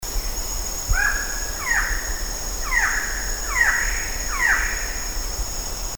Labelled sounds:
Red Bird-of-paradise (Paradisaea rubra)
- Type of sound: call
- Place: near Wailebed, Batanta Island, Papua Barat, Indonesia
- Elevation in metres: 50
- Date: 2008-08-25